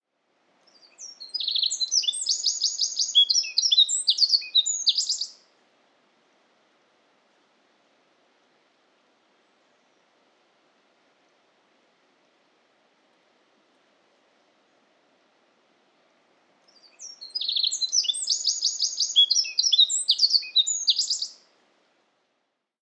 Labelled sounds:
Eurasian Wren (Troglodytes troglodytes)
- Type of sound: song
- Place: Baggböle, Umeå, Västerbottens län, Sweden
- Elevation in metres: 10
- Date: 2022-04-29 14:00